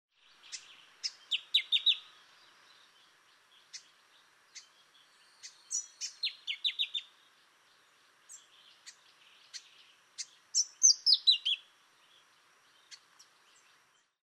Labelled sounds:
Grey Sunbird (Cyanomitra veroxii)
- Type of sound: song
- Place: Oribi gorge, Kwazulu-Natal, South Africa
- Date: 2014-10-31 09:00